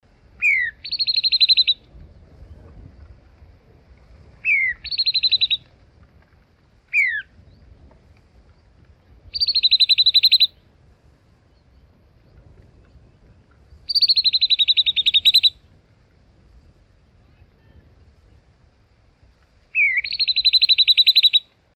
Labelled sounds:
Common Babbler (Argya caudata)
- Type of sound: call
- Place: Sonsal, Satara, Maharashtra, India
- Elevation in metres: 650
- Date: 2005-04-09 10:30
- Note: Group of bird communicating